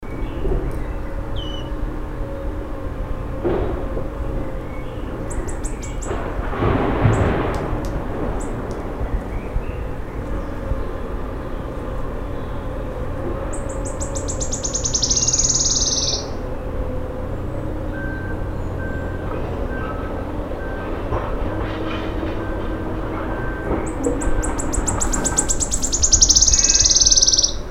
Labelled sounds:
Wood Warbler (Phylloscopus sibilatrix)
- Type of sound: song
- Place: Bergen, Bergen, Hordaland, Norway
- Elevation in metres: 100
- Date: 2014-05-27 13:30